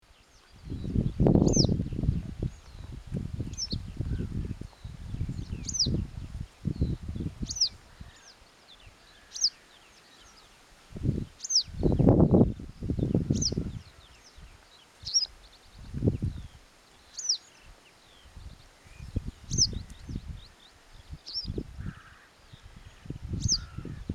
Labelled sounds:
Western Yellow Wagtail (Motacilla flava)
- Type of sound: song
- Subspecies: flava
- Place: Toky, Pidvolochys'kyi district, Ternopil's'ka oblast, Ukraine
- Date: 2016-06-19 18:14